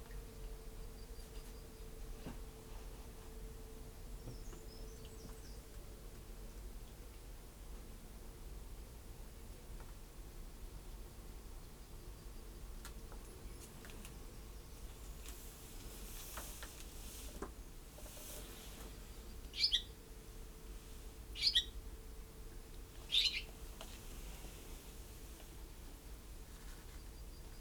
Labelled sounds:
Barn Swallow (Hirundo rustica)
- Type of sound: call